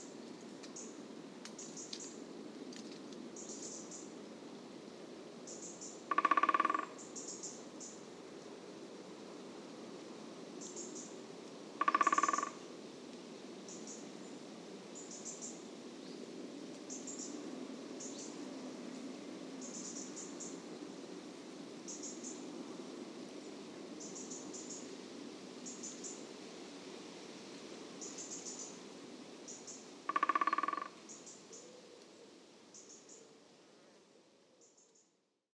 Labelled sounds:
Great Spotted Woodpecker (Dendrocopos major)
- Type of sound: drumming